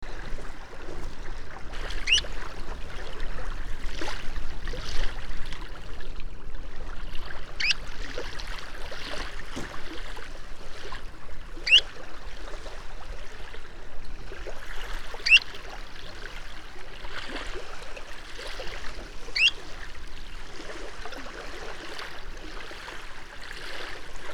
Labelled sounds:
Purple Sandpiper (Calidris maritima)
- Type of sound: call
- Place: Longyearbyen, Svalbard, Norway
- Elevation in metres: 20
- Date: 2007-07-17